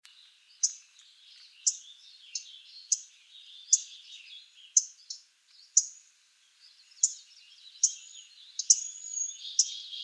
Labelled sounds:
MacGillivray's Warbler (Geothlypis tolmiei)
- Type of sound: call
- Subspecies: monticola
- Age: adult
- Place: Kingston Canyon, Toiyabe Range, Nevada, United States
- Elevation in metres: 2100
- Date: 2018-06-06 05:42